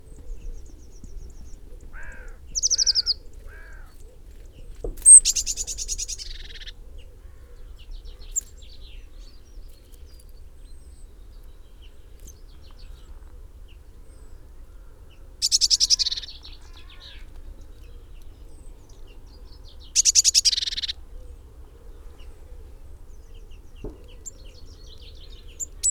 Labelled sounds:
Eurasian Blue Tit (Cyanistes caeruleus)
- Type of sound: call
- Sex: male
- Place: Ryedale District (near West Lutton), North Yorkshire, England, United Kingdom
- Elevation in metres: 100
- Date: 2012-02-25 07:12
- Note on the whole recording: Blue tit soundscape ... not filtered ... parabolic